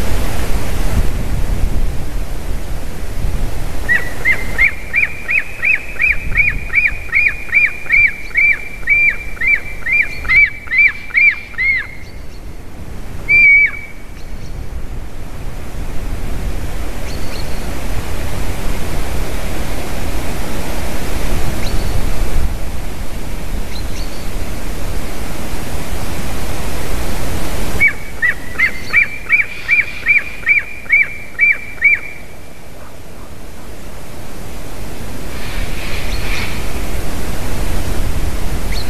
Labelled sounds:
White-tailed Eagle (Haliaeetus albicilla)